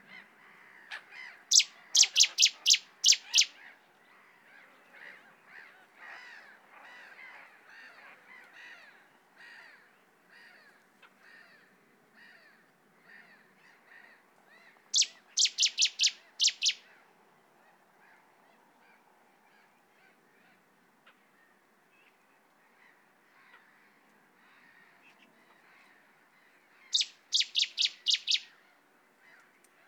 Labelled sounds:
Cetti's Warbler (Cettia cetti)
- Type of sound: song
- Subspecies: albiventris
- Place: Sorbulak canal, Kazakhstan
- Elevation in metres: 620
- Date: 2022-06-13 07:46